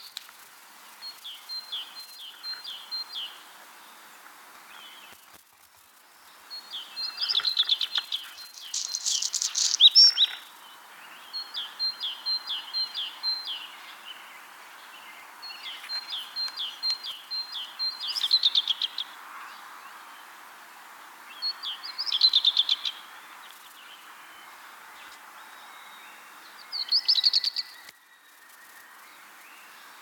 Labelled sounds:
Black Redstart (Phoenicurus ochruros)
- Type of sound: song